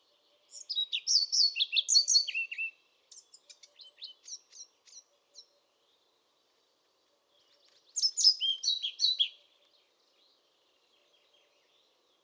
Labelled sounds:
European Pied Flycatcher (Ficedula hypoleuca)
- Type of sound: song